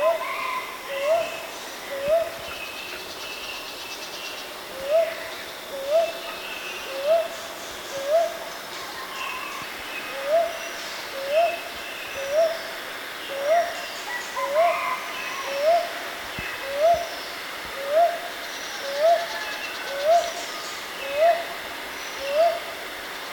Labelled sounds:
Brown Hawk-Owl (Ninox scutulata)
- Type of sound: song